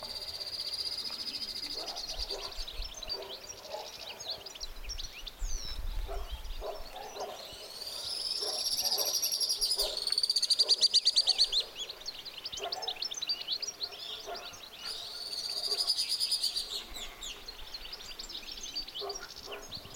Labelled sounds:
Alpine Swift (Tachymarptis melba)
- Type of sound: flight call
- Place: Montejaque (Carril Llanos de Líbar), Málaga, Andalucía, Spain
- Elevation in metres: 900
- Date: 2020-06-15 17:30